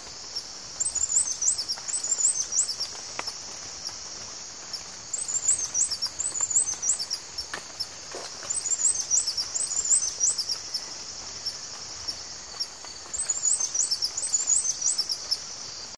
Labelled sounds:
Straight-billed Hermit (Phaethornis bourcieri)
- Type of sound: song